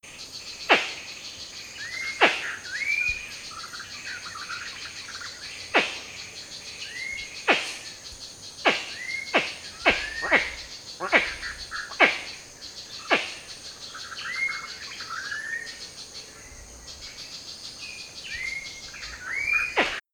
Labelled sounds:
Tanzanian Illadopsis (Illadopsis distans)
- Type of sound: song
- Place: Pugu Hills Nature Forest, Tanzania
- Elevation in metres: 216
- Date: 2021-01-22 18:49
- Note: Same as XC717029 Background Sykes' monkey